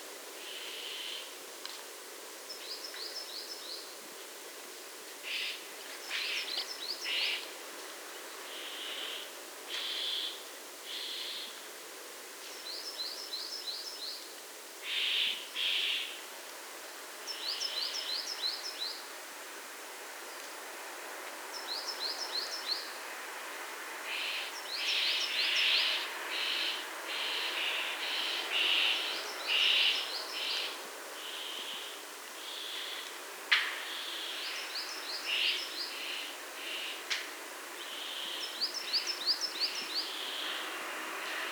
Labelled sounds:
Corsican Nuthatch (Sitta whiteheadi)